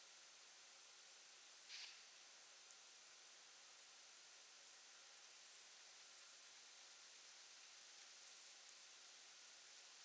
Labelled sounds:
Common Snipe (Gallinago gallinago)
- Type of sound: nocturnal flight call, wing beats
- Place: Hov, Uppsala, Uppsala län, Sweden
- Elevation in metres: 30
- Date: 2020-08-17 23:30